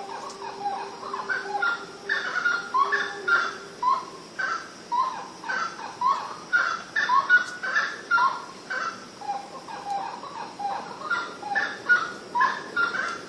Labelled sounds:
Grey-cowled Wood Rail (Aramides cajaneus)
- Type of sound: song